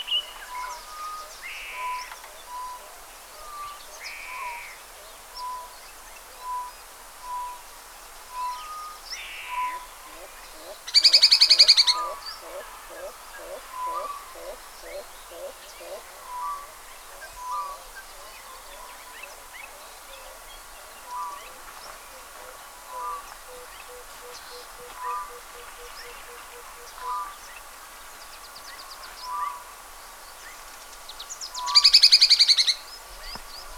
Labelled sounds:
Abyssinian Woodpecker (Dendropicos abyssinicus)
- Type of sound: song